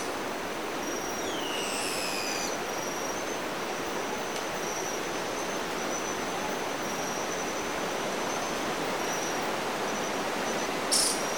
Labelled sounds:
Spotted Antbird (Hylophylax naevioides)
- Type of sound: alarm call